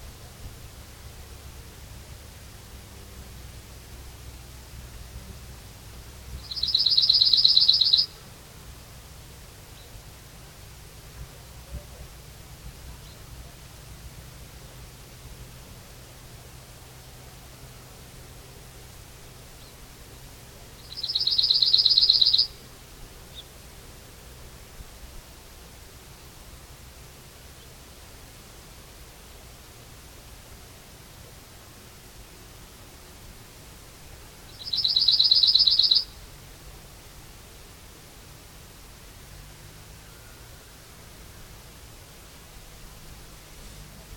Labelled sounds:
Cirl Bunting (Emberiza cirlus)
- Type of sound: song